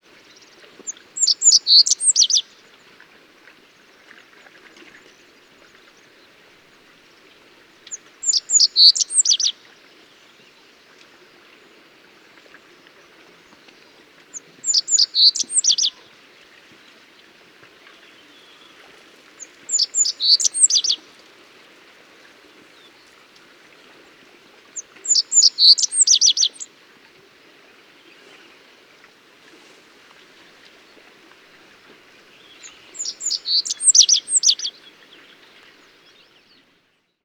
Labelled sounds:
Rock Bunting (Emberiza cia)
- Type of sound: song
- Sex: male
- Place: PN de Monfrague, Extremadura, Spain
- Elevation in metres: 280
- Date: 2013-04-02 14:10